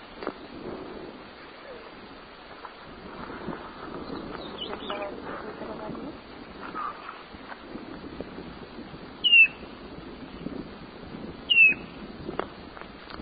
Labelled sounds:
Tawny Antpitta (Grallaria quitensis)
- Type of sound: song
- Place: Parque Natural Nacional Pisba, Boyaca, Colombia
- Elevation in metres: 3563
- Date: 2008-12-28 09:00